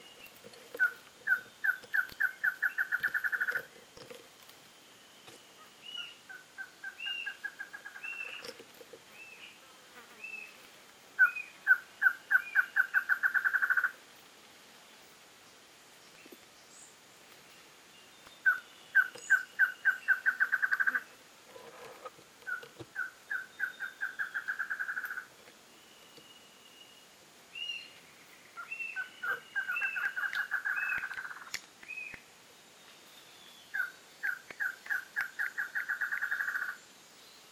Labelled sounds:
Natterer's Slaty Antshrike (Thamnophilus stictocephalus)
- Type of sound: duet, song
- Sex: female, male
- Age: adult
- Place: Sinop, Cascalheiras - Mato Grosso, Brazil
- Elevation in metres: 340
- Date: 2022-09-18 9:29
- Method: in the hand